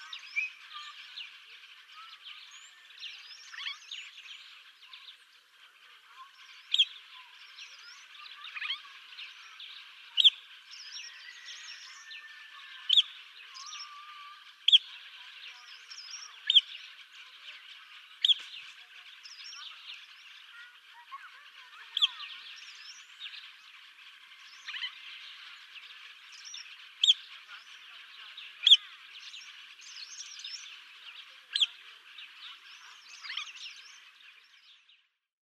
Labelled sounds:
Slender-billed Starling (Onychognathus tenuirostris)
- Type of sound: song